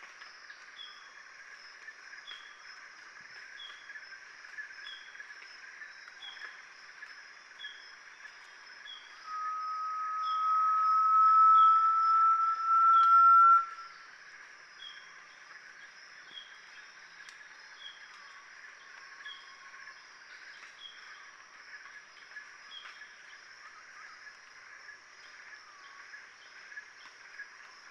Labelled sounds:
Black-crowned Pitta (Erythropitta ussheri)
- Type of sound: song